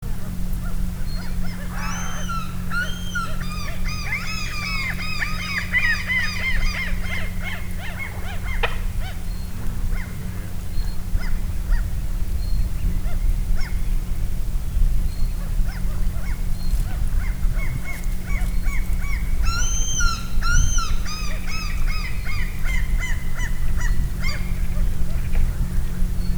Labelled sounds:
Common Gull (Larus canus)
- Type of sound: call
- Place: Dolgaja rechka, Russian Federation
- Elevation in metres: 60
- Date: 2015-06-24 20:30